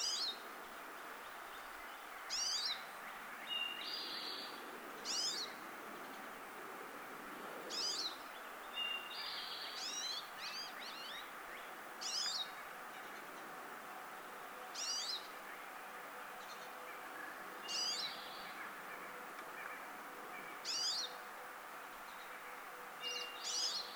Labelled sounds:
Pine Siskin (Spinus pinus)
- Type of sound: call